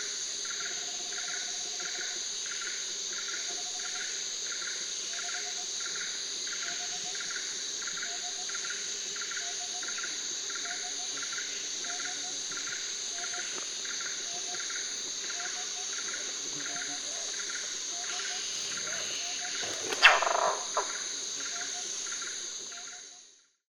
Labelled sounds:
Red-bearded Bee-eater (Nyctyornis amictus)